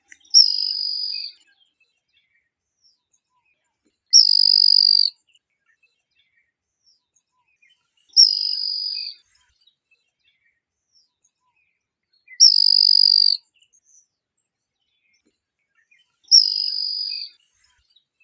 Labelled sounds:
Slender-billed Inezia (Inezia tenuirostris)
- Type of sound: aberrant, song
- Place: Taratara, Venezuela
- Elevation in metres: 40
- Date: 2020-12-15 07:00